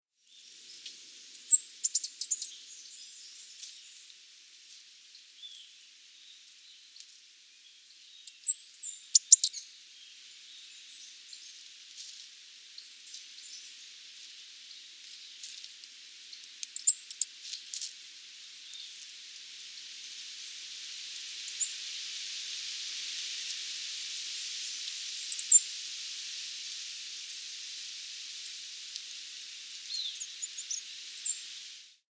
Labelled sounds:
Black-cheeked Warbler (Basileuterus melanogenys)
- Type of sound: song
- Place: Mirador de Quetzales, km70 Cerro de la Muerte, San José, Costa Rica
- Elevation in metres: 2750
- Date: 2010-03-18 09:50